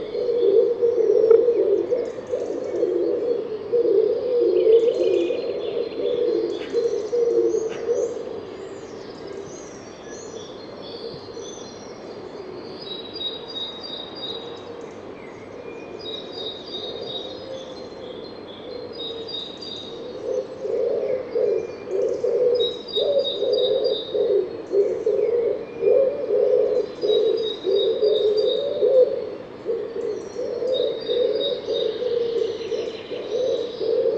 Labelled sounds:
Common Wood Pigeon (Columba palumbus)
- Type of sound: song
- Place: Forêt Domaniale des Trois Pignons (near Arbonne-la-Forêt), Seine-et-Marne, Île-de-France, France
- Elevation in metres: 70
- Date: 2020-05-12 06:00